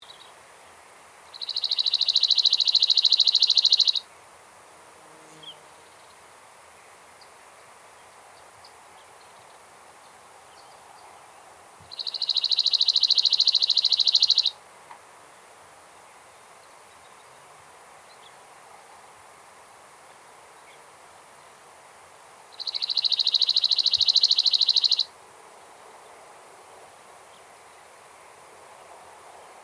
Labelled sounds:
Chipping Sparrow (Spizella passerina)
- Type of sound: song
- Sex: male
- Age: adult
- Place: Lamoille, Elko County, Nevada, United States
- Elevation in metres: 2500
- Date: 2022-07-13 09:00
- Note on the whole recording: About 10m away in sparse mountain mahogany